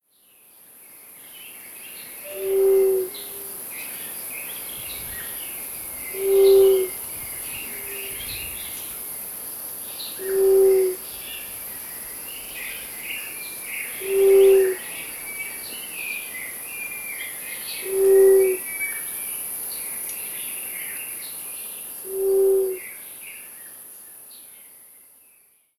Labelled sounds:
Ruddy Quail-Dove (Geotrygon montana)
- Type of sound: song
- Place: Cerro Cora, Candelaria, Misiónes, Argentina
- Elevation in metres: 160
- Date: 2020-10-24 14:00